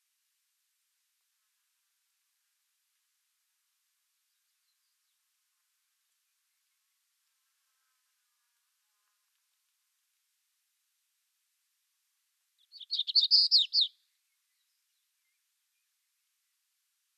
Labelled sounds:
Black-throated Grey Warbler (Setophaga nigrescens)